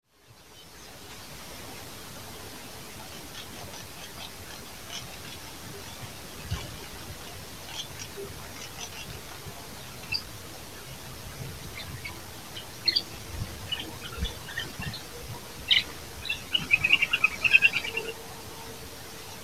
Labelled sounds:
Great Grey Shrike (Lanius excubitor)
- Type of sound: song
- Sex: male
- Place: Piotitsa, Strelcha, Pazardzhik Province, Bulgaria
- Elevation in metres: 650
- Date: 2015-11-10 15:03